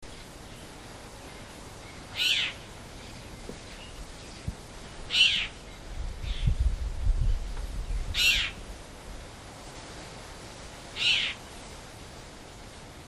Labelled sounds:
Golden-breasted Starling (Lamprotornis regius)
- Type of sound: call
- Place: Sagala Lodge, Tsavo West, Kenya
- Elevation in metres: 540
- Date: 2011-01-26 16:00